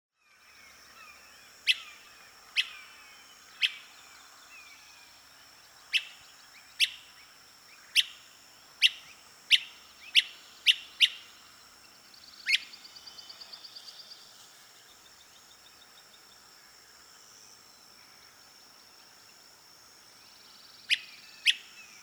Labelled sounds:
Great Crested Flycatcher (Myiarchus crinitus)
- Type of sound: call
- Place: Three Lakes WMA, Kenansville, Osceola, Florida, United States
- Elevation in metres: 20
- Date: 2014-06-12 06:55